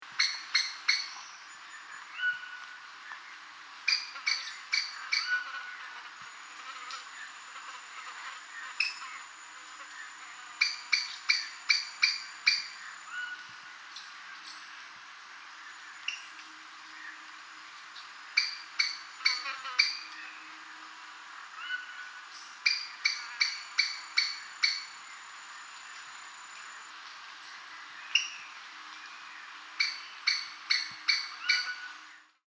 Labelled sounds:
Helmeted Pygmy Tyrant (Lophotriccus galeatus)
- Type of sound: call
- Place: Zanderij, Airport area, Suriname
- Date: 2014-03-14